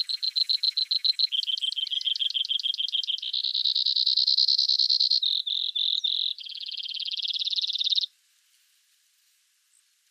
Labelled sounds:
Brewer's Sparrow (Spizella breweri)
- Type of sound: song